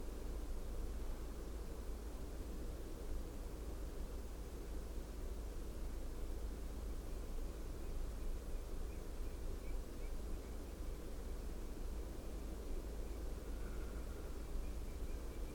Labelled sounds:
Pied Avocet (Recurvirostra avosetta)
- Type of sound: nocturnal flight call
- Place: Sandwich Bay, Kent, England, United Kingdom
- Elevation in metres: 0
- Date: 2020-04-05 00:30
- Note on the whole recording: Fairly distant flock passing at night